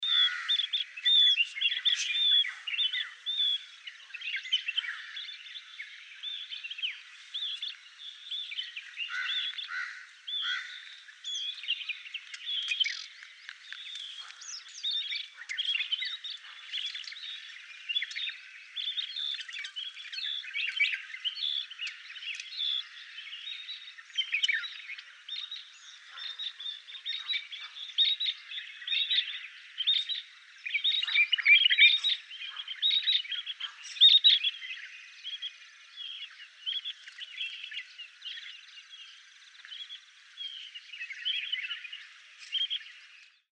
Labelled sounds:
Painted Bush Quail (Perdicula erythrorhyncha)
- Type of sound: song
- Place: Near Bickatty, The Nilgiris County, Tamil Nadu, India
- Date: 2017-04-17 6:40